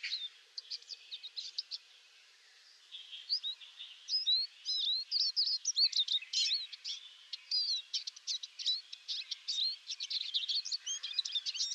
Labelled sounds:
Eurasian Siskin (Spinus spinus)
- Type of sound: song